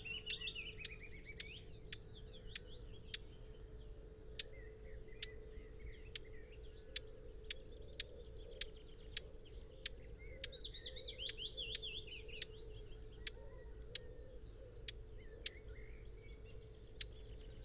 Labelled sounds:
Lesser Whitethroat (Curruca curruca)
- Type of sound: call